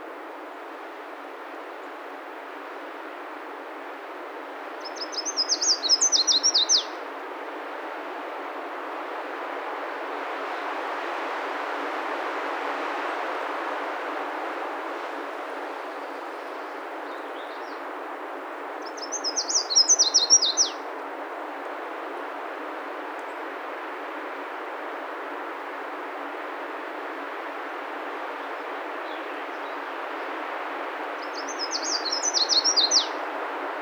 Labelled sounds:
Red-faced Warbler (Cardellina rubrifrons)
- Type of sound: song